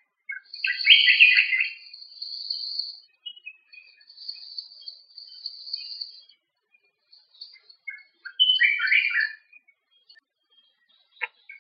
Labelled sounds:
Olive-winged Bulbul (Pycnonotus plumosus)
- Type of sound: song